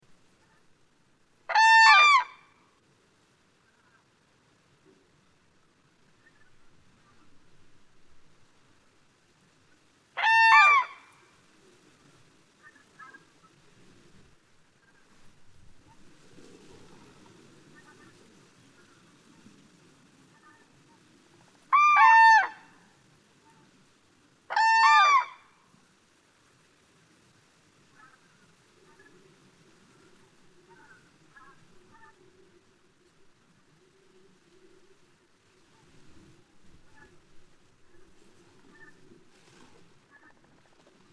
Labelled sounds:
Common Crane (Grus grus)
- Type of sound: alarm call, call
- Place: Objezierze, Wielkopolskie Voivodeship, Poland
- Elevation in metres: 60
- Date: 2014-03-09 12:00
- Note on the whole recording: Pair of cranes alarmed by my presence